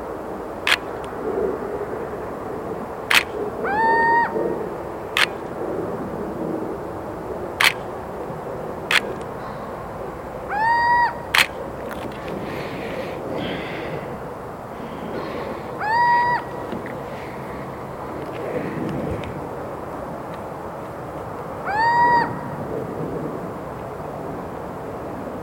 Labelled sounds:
Little Owl (Athene noctua)
- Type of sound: call